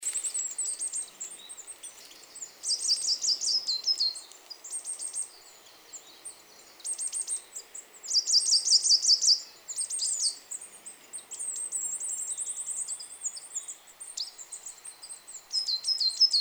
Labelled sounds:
Coal Tit (Periparus ater)
- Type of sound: call, song, several interacting
- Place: Northaw, Herts, United Kingdom
- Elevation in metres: 120
- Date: 2016-04-28 14:17